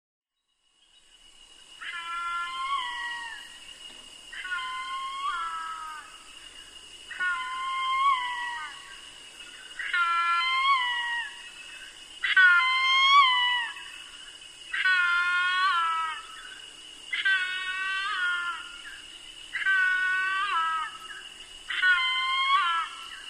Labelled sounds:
Black-casqued Hornbill (Ceratogymna atrata)
- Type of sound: call
- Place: Kakum National Park, Ghana
- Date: 2022-03-22 18:00